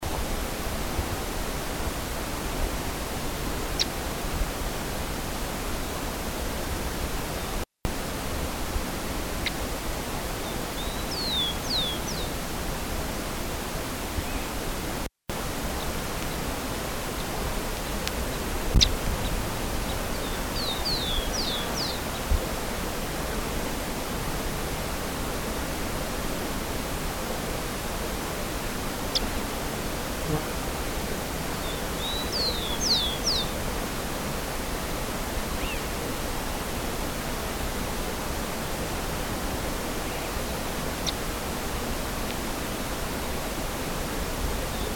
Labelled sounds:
Mourning Sierra Finch (Rhopospina fruticeti)
- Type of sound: call
- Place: La Rioja: near Tres Piedras, Serranías del Famatina, Argentina
- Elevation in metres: 3140
- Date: 2019-11-03 08:56